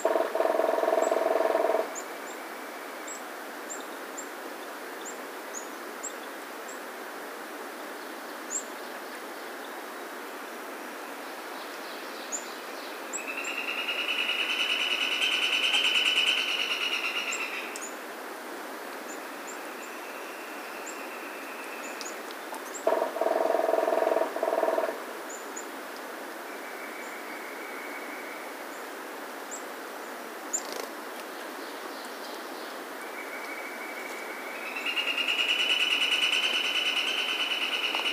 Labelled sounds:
Northern Flicker (Colaptes auratus)